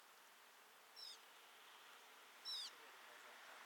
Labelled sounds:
Sand Martin (Riparia riparia)
- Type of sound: flight call
- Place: Gmina Rydzyna (near Kłoda), leszczyński, Wielkopolskie, Poland
- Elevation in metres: 90
- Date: 2021-08-04 15:30
- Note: Industrial area on the side of small city. Breeding colony with 156 pairs. Recorder Zoom H1n. High pass filter 2000Hz. Amplified 12 dB